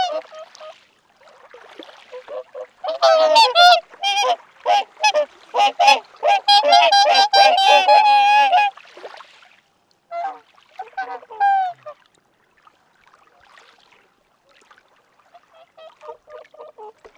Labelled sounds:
Whooper Swan (Cygnus cygnus)
- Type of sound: call